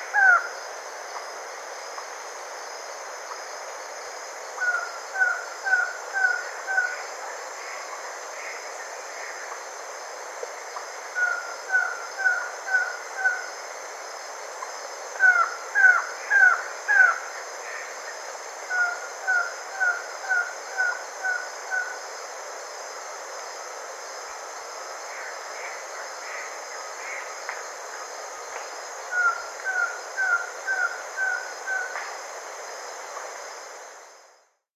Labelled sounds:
White-shouldered Antshrike (Thamnophilus aethiops)
- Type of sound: song